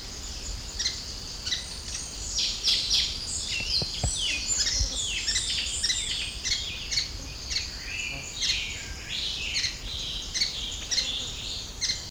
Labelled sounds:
Oustalet's Tyrannulet (Phylloscartes oustaleti)